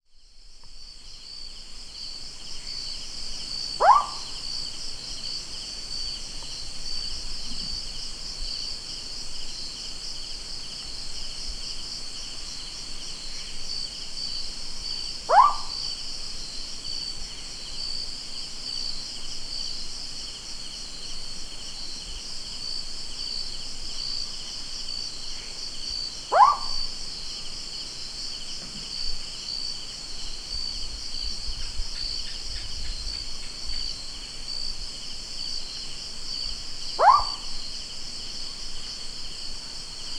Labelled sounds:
Sunda Scops Owl (Otus lempiji)
- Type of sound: song
- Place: Brumas estate, Sabah, Borneo, Malaysia
- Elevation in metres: 100